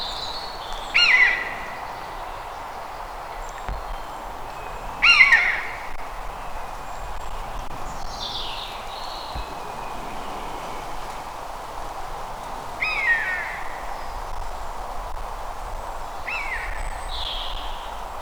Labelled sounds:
Common Buzzard (Buteo buteo)
- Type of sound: call
- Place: East Hertfordshire District, Hertfordshire, England, United Kingdom
- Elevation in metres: 90
- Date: 2023-06-07 13:14